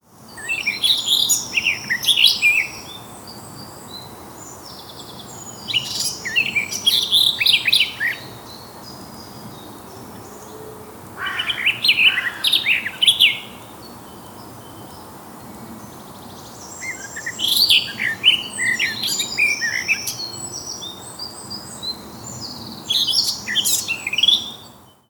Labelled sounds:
Garden Warbler (Sylvia borin)
- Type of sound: song
- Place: Auderghem, Brussels, Belgium
- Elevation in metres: 110
- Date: 2013-05-09 09:00